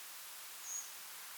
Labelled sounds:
Redwing (Turdus iliacus)
- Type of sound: nocturnal flight call
- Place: Amersfoort, Amersfoort, Utrecht, Netherlands
- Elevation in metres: 30
- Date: 2019-10-23 23:49